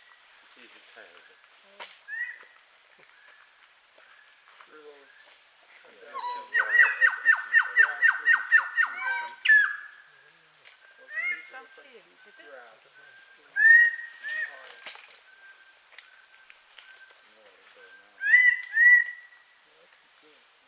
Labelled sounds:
Raggiana Bird-of-paradise (Paradisaea raggiana)
- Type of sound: call